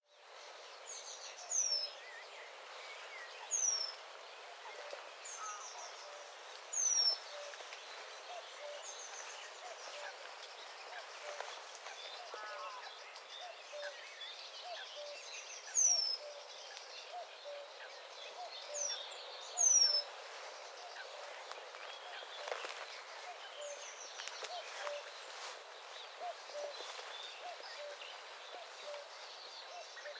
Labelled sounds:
Eurasian Penduline Tit (Remiz pendulinus)
- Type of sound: call
- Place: Vorpommern-Greifswald (near Ziethen), Mecklenburg-Vorpommern, Germany
- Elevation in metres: 0
- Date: 2022-06-09 09:00